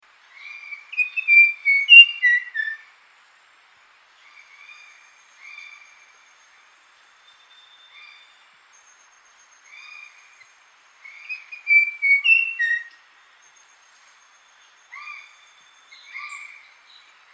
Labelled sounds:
Northern Fantail (Rhipidura rufiventris)
- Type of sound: song
- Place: Batanta Island, Indonesia
- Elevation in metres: 40
- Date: 2009-08-04